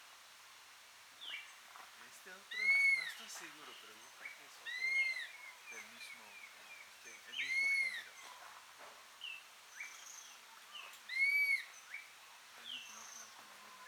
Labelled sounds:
Dusky-capped Flycatcher (Myiarchus tuberculifer)
- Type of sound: call
- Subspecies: lawrenceii
- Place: Sima de las Cotorras, Ocozocoautla de Espinosa, Chiapas, Mexico
- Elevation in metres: 850
- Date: 2017-10-29 08:00